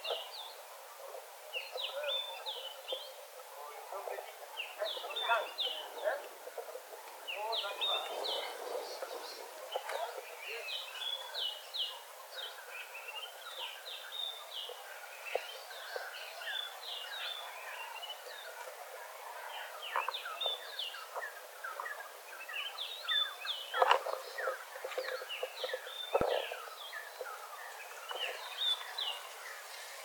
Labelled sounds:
White-browed Scrub Robin (Cercotrichas leucophrys)
- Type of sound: song